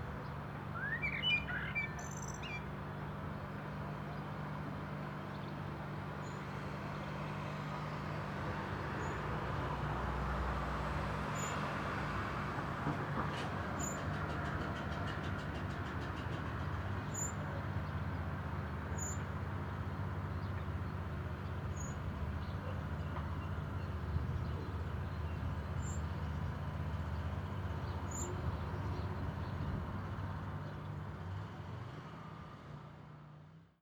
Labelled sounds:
Common Blackbird (Turdus merula)